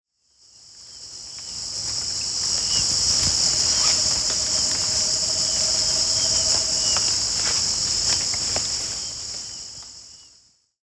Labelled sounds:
Middle American Screech Owl (Megascops guatemalae)
- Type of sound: song
- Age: adult
- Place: La Esmeralda, Santa María Chimalapa, Oaxaca, Mexico
- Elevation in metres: 100
- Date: 2022-11-25 6:02
- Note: Low soft trill